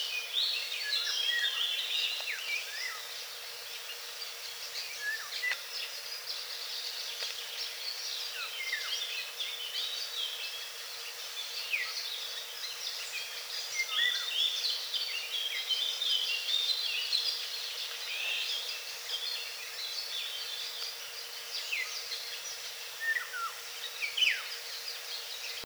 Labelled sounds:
Eurasian Golden Oriole (Oriolus oriolus)